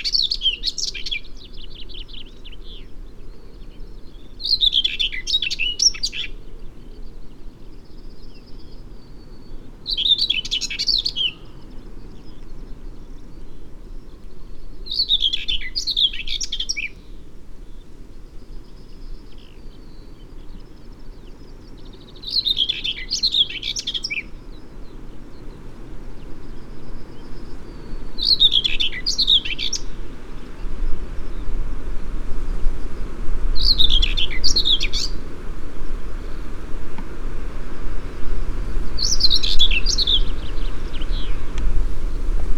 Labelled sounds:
Common Whitethroat (Curruca communis)
- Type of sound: call